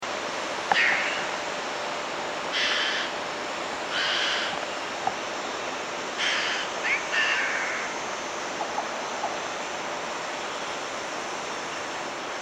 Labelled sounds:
Bornean Bristlehead (Pityriasis gymnocephala)
- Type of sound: call
- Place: Sabah: "Borneo Rainforest Lodge", 64 km W Lahad Datu, Borneo, Malaysia
- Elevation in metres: 290
- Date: 1996-07-30